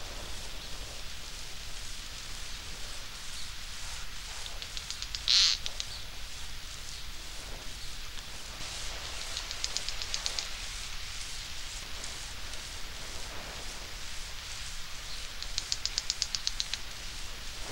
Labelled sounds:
Wren-like Rushbird (Phleocryptes melanops)
- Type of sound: song
- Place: Taim area, Rio Grande do Sul, Brazil
- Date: 2005-08-07 13:00
- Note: ID certainty 100%. (Archiv. tape 381 side B track 41 seq. A)